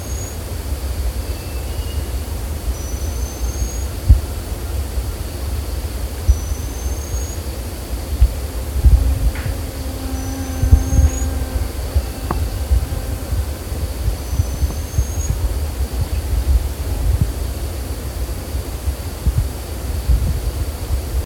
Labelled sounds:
Black-streaked Puffbird (Malacoptila fulvogularis)
- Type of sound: song